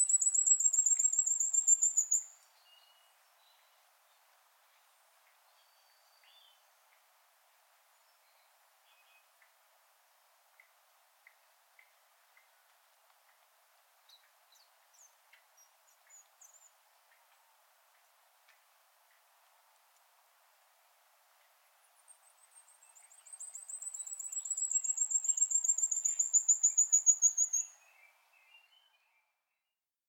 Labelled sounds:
Indigo Flowerpiercer (Diglossa indigotica)
- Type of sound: song